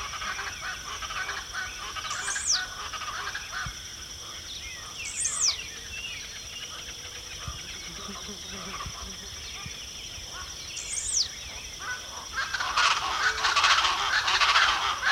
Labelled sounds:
Speckled Chachalaca (Ortalis guttata)
- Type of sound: song